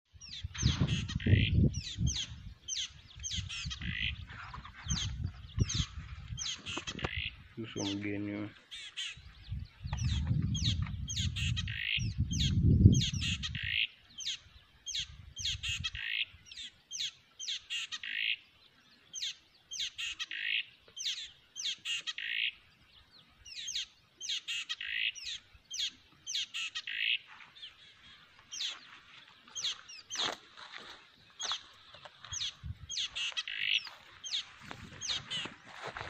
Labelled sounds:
Rattling Cisticola (Cisticola chiniana)
- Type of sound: song
- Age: adult
- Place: oljoro arusha, Tanzania
- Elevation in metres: 1000
- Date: 2021-06-04 13:31
- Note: on top of a bush